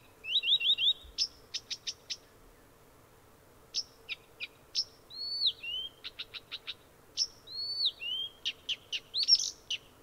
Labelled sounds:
Blyth's Reed Warbler (Acrocephalus dumetorum)